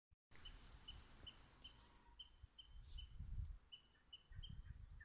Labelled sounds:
Water Rail (Rallus aquaticus)
- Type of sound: call
- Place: Dosolo (near Villastrada), Provincia di Mantova, Lombardia, Italy
- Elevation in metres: 20
- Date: 2016-11-26 11:00